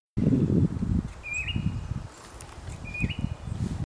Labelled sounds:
Tufted Titmouse (Baeolophus bicolor)
- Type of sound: song
- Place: Massachusetts (near Concord), Middlesex County, Massachusetts, United States
- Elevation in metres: 50
- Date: 2017-02-25 08:00